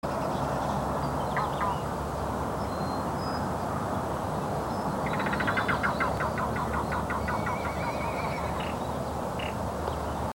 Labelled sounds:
Dark-billed Cuckoo (Coccyzus melacoryphus)
- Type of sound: call, song
- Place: 07001 Arroio Santa Bárbara - Pelotas, Rio Grande do Sul, Brazil
- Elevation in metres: 0
- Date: 2006-11-09 07:15